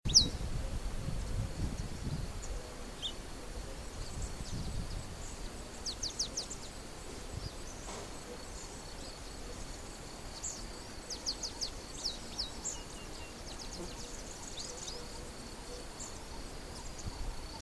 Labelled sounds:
African Pied Wagtail (Motacilla aguimp)
- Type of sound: alarm call
- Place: Caia, Sofala, Mozambique
- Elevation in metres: 30
- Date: 2012-04-25
- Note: In hotel area